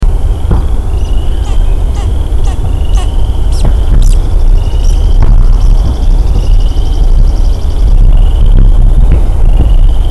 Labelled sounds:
Blue-winged Teal (Spatula discors)
- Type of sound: call
- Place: Wood Buffalo (near Fort McMurray), Division No. 16, Alberta, Canada
- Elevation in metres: 260
- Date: 2013-06-12 22:00